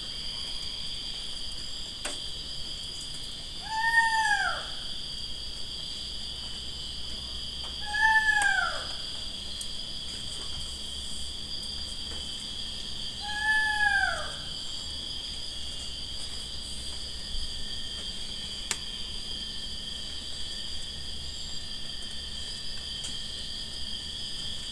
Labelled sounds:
Mottled Owl (Strix virgata)